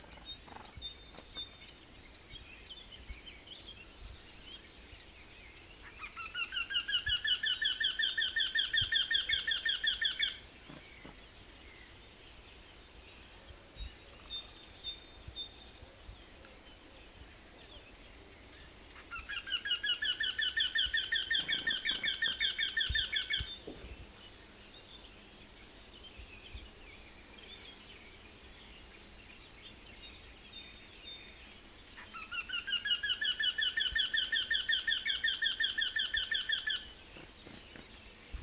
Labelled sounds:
Eurasian Wryneck (Jynx torquilla)
- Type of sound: song
- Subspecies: torquilla
- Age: adult
- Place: Tardos, Tata District, Komárom-Esztergom, Hungary
- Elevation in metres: 300
- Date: 2021-04-18 09:00
- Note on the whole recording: Typical song. Sex unknown as both male and female 'sing' and they are alike - not sexually dimorphic plumage-wise (other recordists please note). Wing beats of second bird flying in and around excitedly also audible. Recording not edited in any way